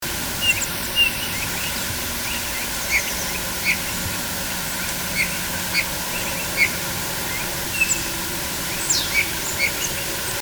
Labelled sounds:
Eurasian Bullfinch (Pyrrhula pyrrhula)
- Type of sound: call
- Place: Kallerö, Östhammar, Uppland, Sweden
- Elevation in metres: 10
- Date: 2014-10-29 07:12
- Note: Two types of contact calls, the usual, and harsh call